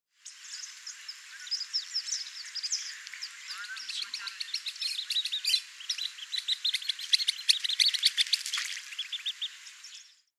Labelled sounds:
African Pygmy Goose (Nettapus auritus)
- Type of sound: call
- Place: Lake Awassa, Ethiopia
- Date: 2015-12-17 8:00
- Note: Vocalisations when a male was landing near a female